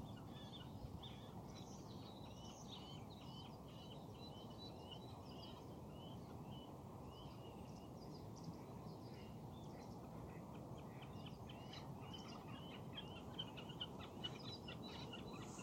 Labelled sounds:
Common Snipe (Gallinago gallinago)
- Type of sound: call